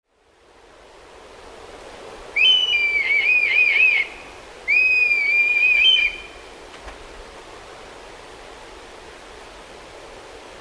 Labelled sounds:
Red Kite (Milvus milvus)
- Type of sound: call
- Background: Hooded Crow (Corvus cornix), Red-cheeked Parakeet (captive)
- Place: Skovsrod, Ry, Denmark
- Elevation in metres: 100
- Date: 2005-08-17
- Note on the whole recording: The young (full-fethered) calling for food in the wood and following the parent birds over the tree tops